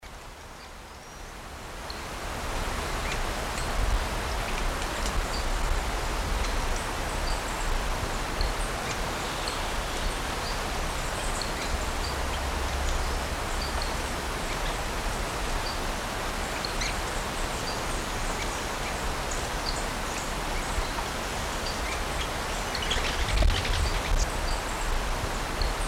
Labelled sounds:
Yellow-vented Woodpecker (Veniliornis dignus)
- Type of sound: call
- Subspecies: dignus
- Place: Finca La Carbonera (canon del rio Toche), Tolima, Colombia
- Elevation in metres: 2800
- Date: 1998-06-10 09:33